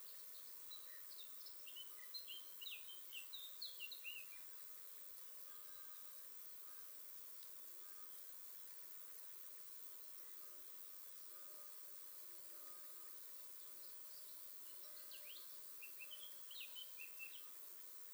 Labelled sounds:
Common Chiffchaff (Phylloscopus collybita)